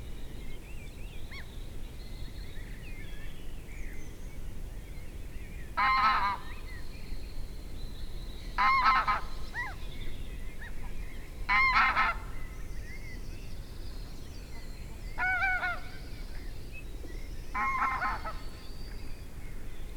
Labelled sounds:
Greylag Goose (Anser anser)
- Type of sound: call
- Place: Dervaig, Argyll and Bute, United Kingdom
- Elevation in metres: 0
- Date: 2013-04-17 05:36